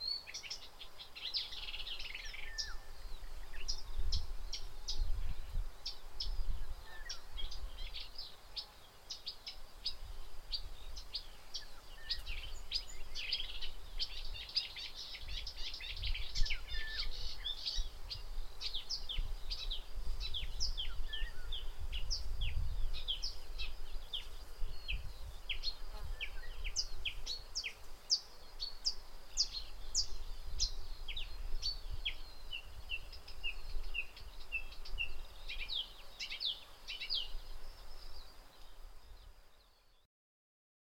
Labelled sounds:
Marsh Warbler (Acrocephalus palustris)
- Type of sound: song